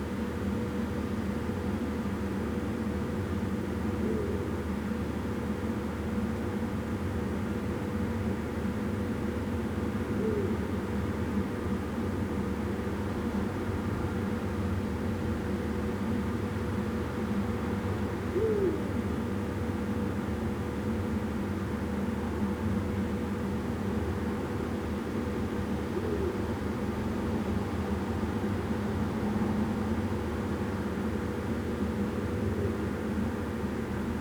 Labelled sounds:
Eurasian Eagle-Owl (Bubo bubo)
- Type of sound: song